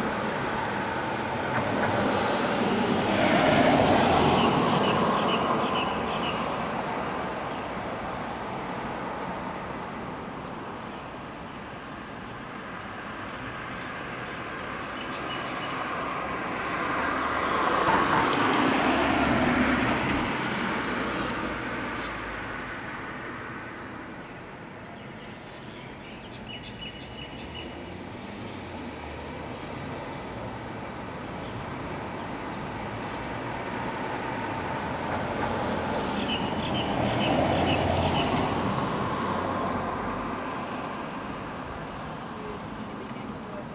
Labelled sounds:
Common Myna (Acridotheres tristis)